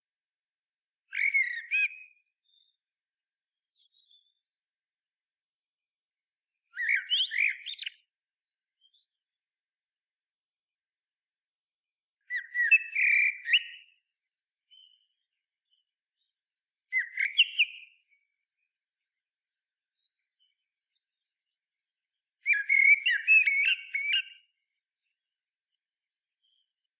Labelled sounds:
Common Blackbird (Turdus merula)
- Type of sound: song
- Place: Essen-Werden, Ruhrgebiet, Nordrhein-Westfalen, Germany
- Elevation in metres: 80
- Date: 2017-02-19 06:23